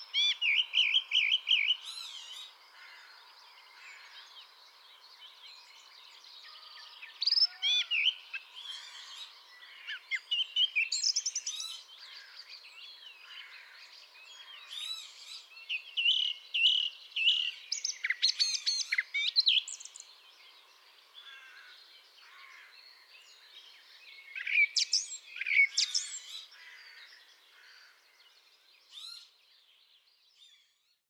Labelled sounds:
Song Thrush (Turdus philomelos)